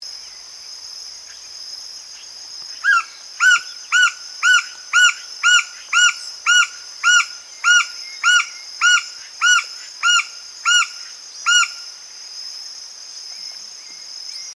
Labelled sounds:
Green-barred Woodpecker (Colaptes melanochloros)
- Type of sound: call
- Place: Cachoeiras de Macacu, Rio de Janeiro, Brazil
- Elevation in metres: 30
- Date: 2017-09-29 17:00
- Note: Heard first and called in close with playback, calling from a lone tree in a pasture, about 20ft away